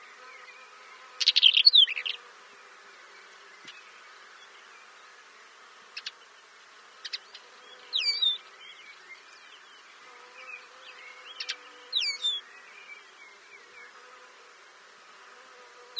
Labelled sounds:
Western Black-eared Wheatear (Oenanthe hispanica)
- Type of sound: song